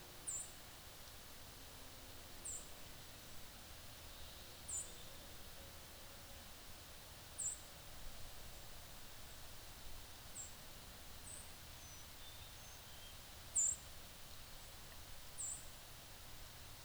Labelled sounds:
White-throated Sparrow (Zonotrichia albicollis)
- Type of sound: flight call